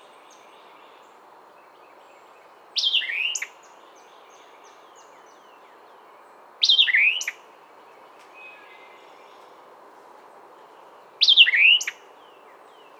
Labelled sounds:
White-eyed Vireo (Vireo griseus)
- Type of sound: song